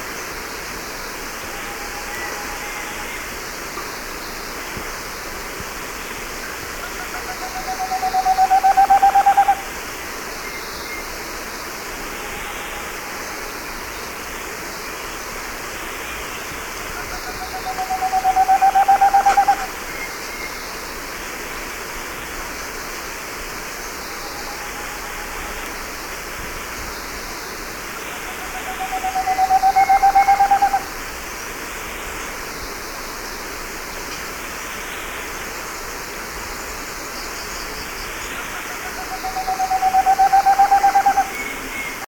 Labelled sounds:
Moustached Antpitta (Grallaria alleni)
- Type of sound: song